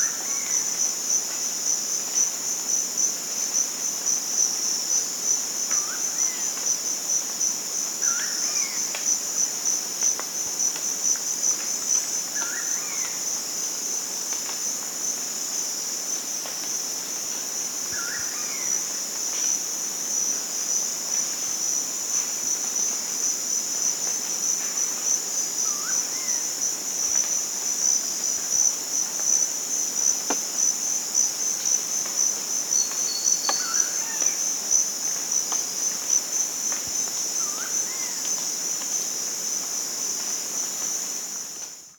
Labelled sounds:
Waved Woodpecker (Celeus undatus)
- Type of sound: call